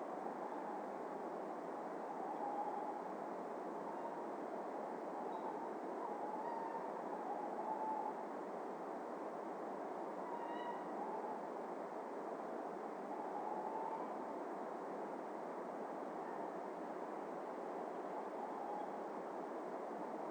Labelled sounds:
Tawny Owl (Strix aluco)
- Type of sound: call